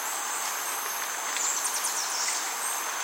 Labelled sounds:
Band-rumped Swift (Chaetura spinicaudus)
- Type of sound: call
- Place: Limbo Hunt Club Plot, Pipeline Road (Camino del Oleoducto); Colon Province, Republic of Panama, Panama
- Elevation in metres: 140
- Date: 2012-08-28 14:30